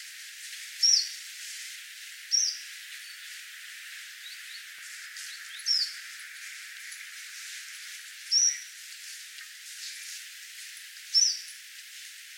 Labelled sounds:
Hume's Leaf Warbler (Phylloscopus humei)
- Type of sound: call
- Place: Geldermalsen, West Betuwe, Gelderland, Netherlands
- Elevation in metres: 10
- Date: 2020-11-29 12:07